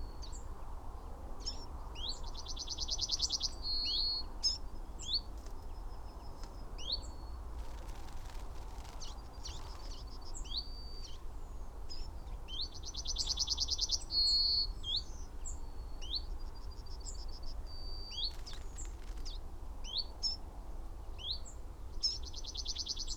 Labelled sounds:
Common Chiffchaff (Phylloscopus collybita)